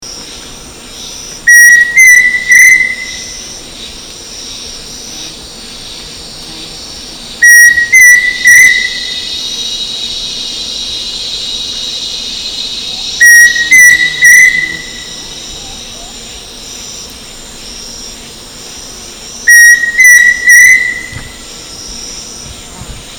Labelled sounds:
Pheasant Cuckoo (Dromococcyx phasianellus)
- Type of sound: song
- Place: Dekma, Santa Cruz, Bolivia
- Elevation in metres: 220
- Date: 2017-09-13 16:30